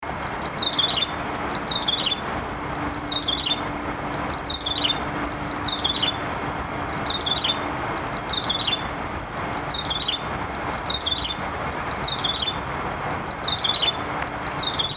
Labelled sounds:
Yellow-bellied Prinia (Prinia flaviventris)
- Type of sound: call
- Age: adult
- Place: Bishan Park Connector, Singapore
- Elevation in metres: 0
- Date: 2021-07-09 08:30
- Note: Single bird, very active